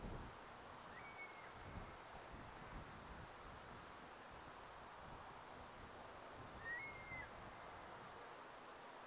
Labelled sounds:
Short-toed Snake Eagle (Circaetus gallicus)
- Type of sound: flight call
- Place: Vorotan, Syunik, Armenia
- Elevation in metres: 1400
- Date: 2015-08-18 13:00